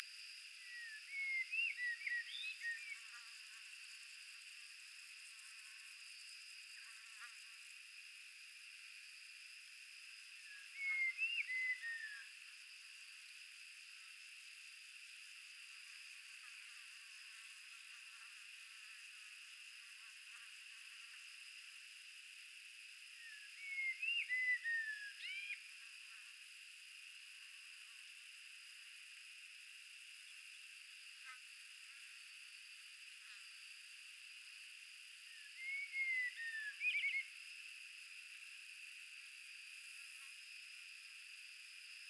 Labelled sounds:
Miombo Rock Thrush (Monticola angolensis)
- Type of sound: song
- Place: Mwinilunga, Northwestern Province, Zambia
- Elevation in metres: 1500
- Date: 2019-10-02 14:30